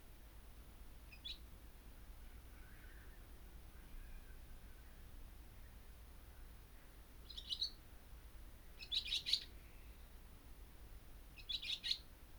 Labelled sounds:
Barn Swallow (Hirundo rustica)
- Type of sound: song